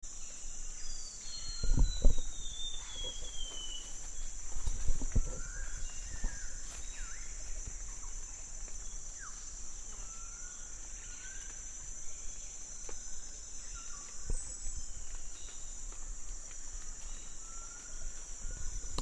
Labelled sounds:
Grant's Bluebill (Spermophaga poliogenys)
- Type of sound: song
- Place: Bayanga, Sangha-Mbare, Central African Republic
- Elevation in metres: 380
- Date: 2014-01-13 07:00